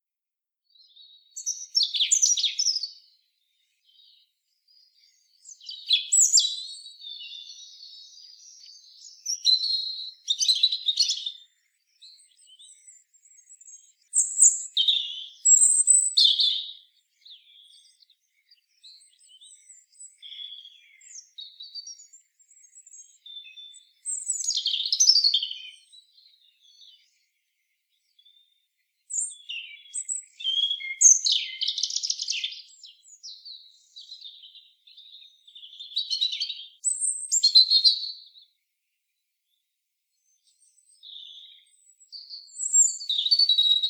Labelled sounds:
European Robin (Erithacus rubecula)
- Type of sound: song
- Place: Essen-Werden, Ruhrgebiet, Nordrhein-Westfalen, Germany
- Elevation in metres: 90
- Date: 2016-03-05 18:10